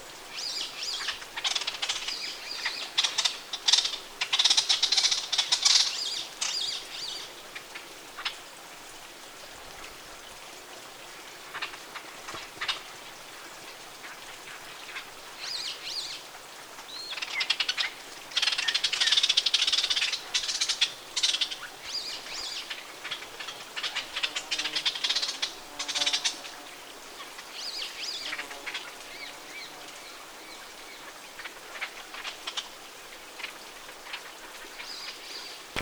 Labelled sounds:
Grey-barred Wren (Campylorhynchus megalopterus)
- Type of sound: call